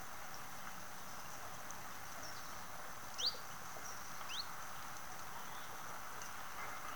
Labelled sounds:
Common Chiffchaff (Phylloscopus collybita)
- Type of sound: call
- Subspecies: collybita
- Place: Coddstown, Wexford, County Wexford, Ireland
- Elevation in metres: 0
- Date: 2023-12-15 16:00